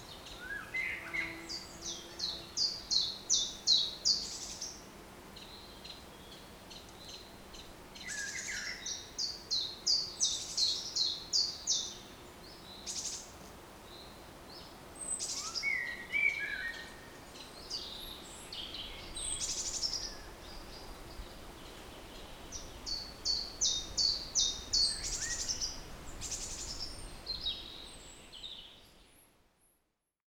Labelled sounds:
Common Chiffchaff (Phylloscopus collybita)
- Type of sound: song